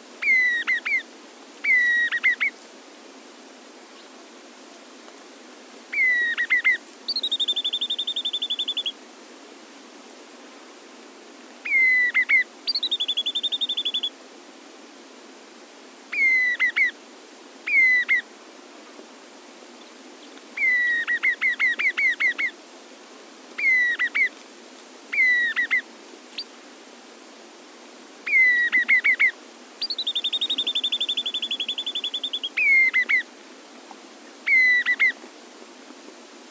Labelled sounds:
Common Babbler (Argya caudata)